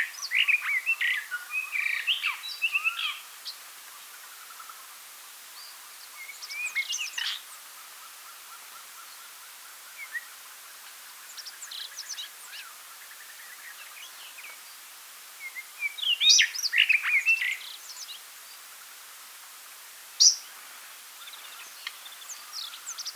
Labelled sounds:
Common Rock Thrush (Monticola saxatilis)
- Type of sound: song